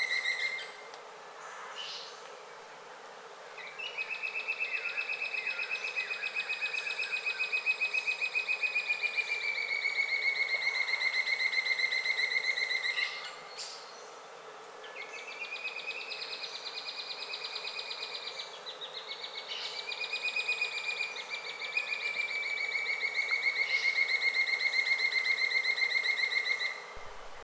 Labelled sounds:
Tschudi's Woodcreeper (Xiphorhynchus chunchotambo)
- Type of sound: song